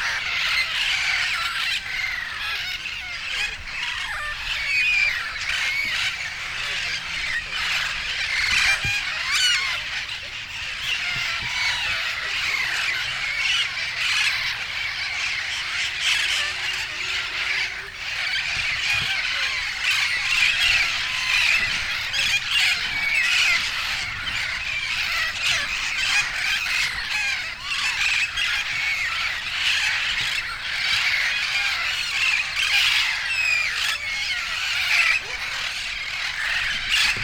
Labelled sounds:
Red-crowned Amazon (Amazona viridigenalis)